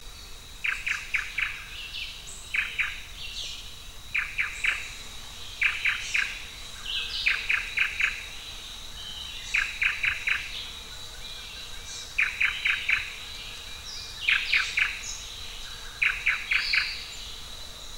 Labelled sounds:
Blue-backed Manakin (Chiroxiphia pareola)
- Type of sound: song
- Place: Crasto forest, Sergipe, Brazil
- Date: 2004-02-03 08:30
- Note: ID certainty 90%. (Archiv. tape 306 side A track 23 seq. A)